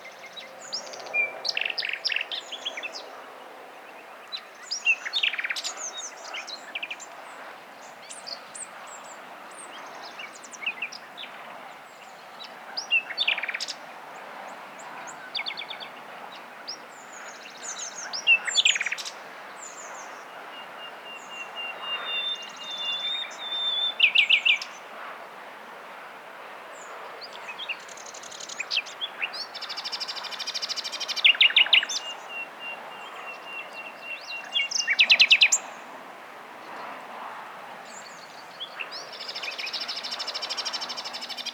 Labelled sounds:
Common Nightingale (Luscinia megarhynchos)
- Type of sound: song